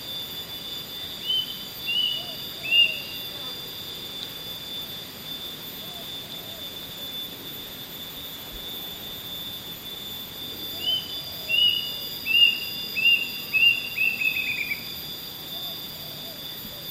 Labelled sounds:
Plaintive Cuckoo (Cacomantis merulinus)
- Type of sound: song
- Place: Carita, Kabupaten Pandeglang, Banten, Indonesia
- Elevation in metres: 10
- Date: 2015-05-16 10:30